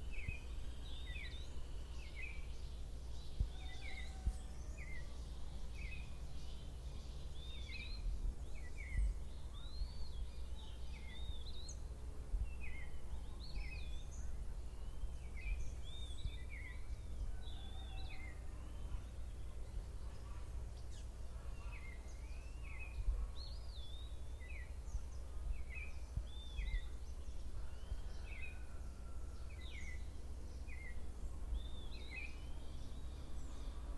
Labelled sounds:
Eastern Wood Pewee (Contopus virens)